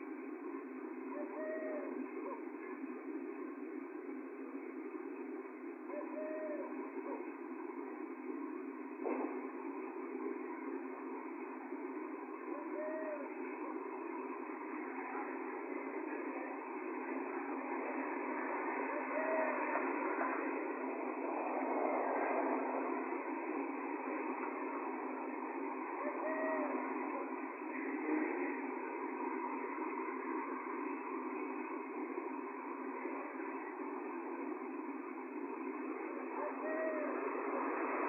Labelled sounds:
Eurasian Collared Dove (Streptopelia decaocto)
- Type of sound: song